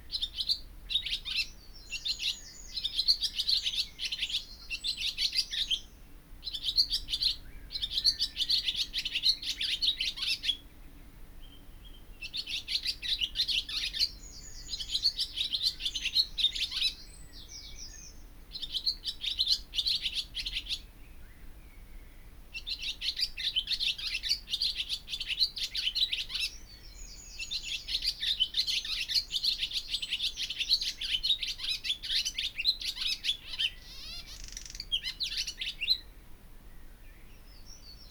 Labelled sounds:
Barn Swallow (Hirundo rustica)
- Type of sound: song